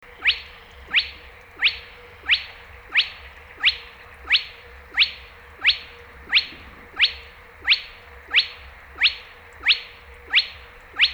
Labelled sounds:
Spotted Crake (Porzana porzana)
- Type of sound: song
- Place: Gmina Narewka (near Michnówka), Hajnówka County, Podlaskie Voivodeship, Poland
- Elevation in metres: 150
- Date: 2007-06-06 23:00